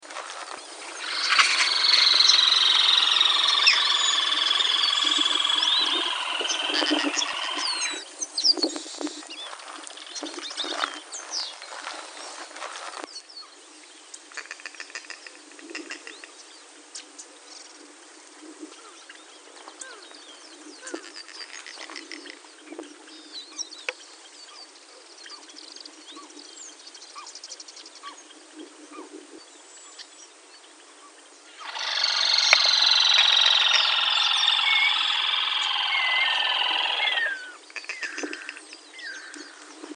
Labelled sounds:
Rufous-sided Crake (Laterallus melanophaius)
- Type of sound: song
- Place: Projeto Formoso, BR-242, Formoso do Araguaia, Tocantins, Brazil
- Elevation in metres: 190
- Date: 2022-02-02 12:00